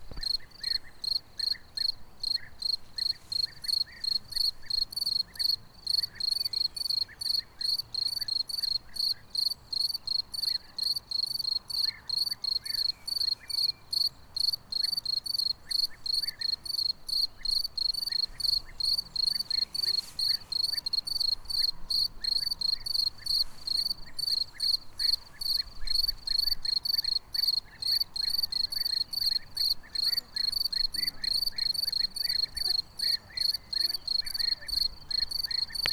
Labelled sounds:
Field Cricket (Gryllus campestris)
- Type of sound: calling song
- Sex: male
- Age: adult
- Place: Bratislava, Bratislava IV, Bratislavský kraj, Slovakia
- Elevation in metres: 200
- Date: 2023-06-03 20:00
- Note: from the grass (natural steppe/meadow vegetation), clear sky, +20 degrees Celsius, no wind